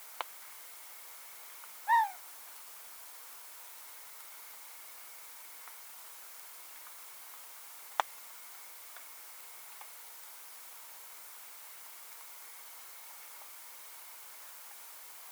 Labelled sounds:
Long-whiskered Owlet (Xenoglaux loweryi)
- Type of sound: song